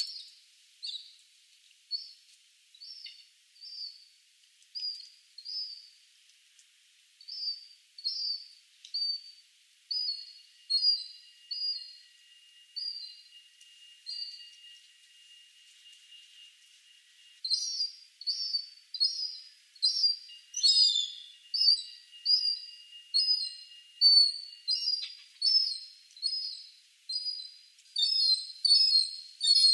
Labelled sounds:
Lesser Black-backed Gull (Larus fuscus)
- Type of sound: begging call